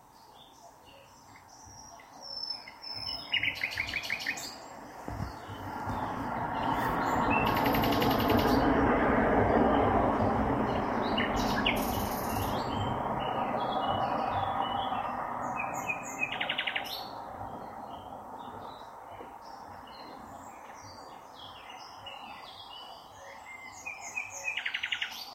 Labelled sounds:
Common Nightingale (Luscinia megarhynchos)